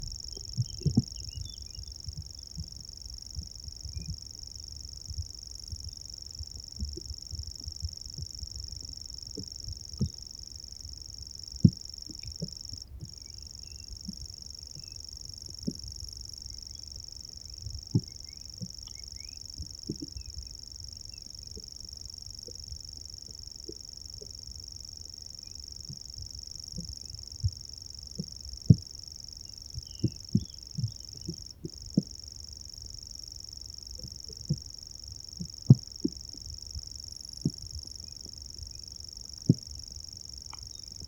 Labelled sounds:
Common Grasshopper Warbler (Locustella naevia)
- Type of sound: song
- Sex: male
- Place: Unneland, Bergen, Vestland, Norway
- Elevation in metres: 80
- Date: 2021-06-05 23:00